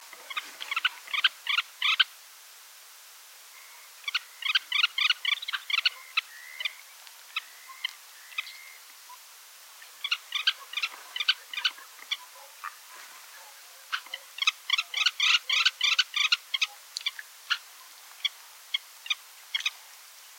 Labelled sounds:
Red-necked Phalarope (Phalaropus lobatus)
- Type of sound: call
- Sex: male
- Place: Longyearbyen, Svalbard, Norway
- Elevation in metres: 20
- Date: 2018-06-09 05:00
- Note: Zoom F4, Telinga stereo MkII handle